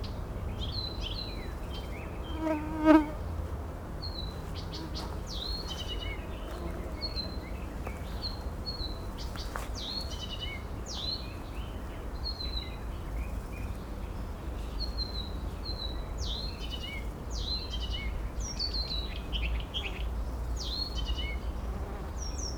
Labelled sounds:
Blyth's Reed Warbler (Acrocephalus dumetorum)
- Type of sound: song